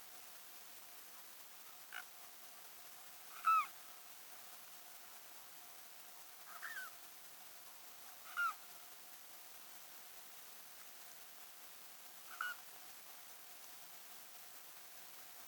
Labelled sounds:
Mute Swan (Cygnus olor)
- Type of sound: call
- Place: Tacumshin Lake (East End), County Wexford, Ireland
- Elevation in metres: 0
- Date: 2024-01-13 22:30
- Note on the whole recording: Various calls. Nocturnal